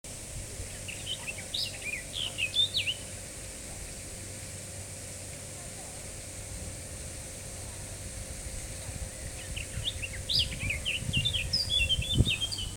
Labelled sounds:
Eurasian Blackcap (Sylvia atricapilla)
- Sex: male
- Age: adult
- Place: Sardinia (near Cagliari), Città Metropolitana di Cagliari, Sardegna, Italy
- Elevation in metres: 30
- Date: 2021-07-03 16:00